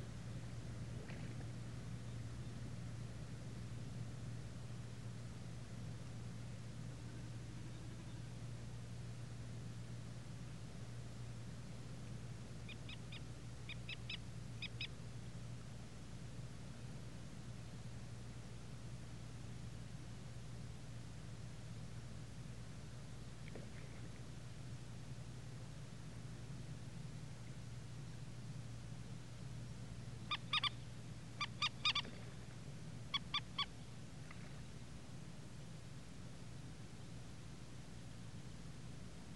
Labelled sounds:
Common Moorhen (Gallinula chloropus)
- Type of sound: nocturnal flight call